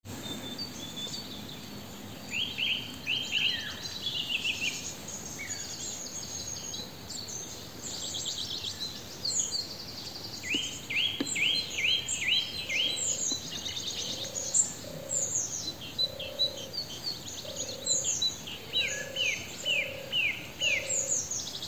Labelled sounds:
Song Thrush (Turdus philomelos)
- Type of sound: song
- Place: Cuenca Alta del Manzanares (near Soto del Real), Madrid, Comunidad de Madrid, Spain
- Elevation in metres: 1000
- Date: 2020-05-13 8:52